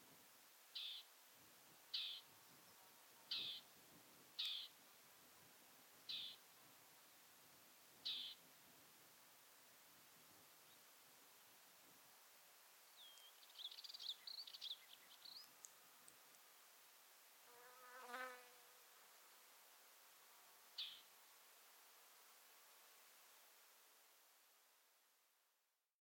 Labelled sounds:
Dartford Warbler (Curruca undata)